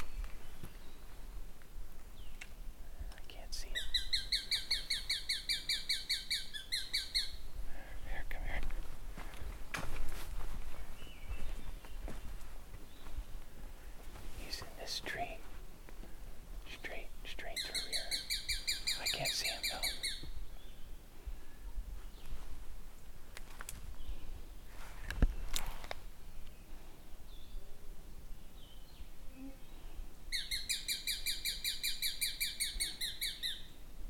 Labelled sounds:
Sharp-shinned Hawk (Accipiter striatus)